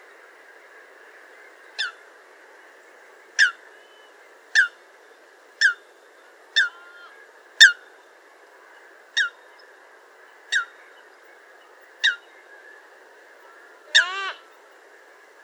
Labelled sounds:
Eurasian Coot (Fulica atra)
- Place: Maison de l'Eclusier (near Saint-Malo-de-Guersac), Loire-Atlantique, Pays de la Loire, France
- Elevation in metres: 0
- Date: 2023-03-22 22:00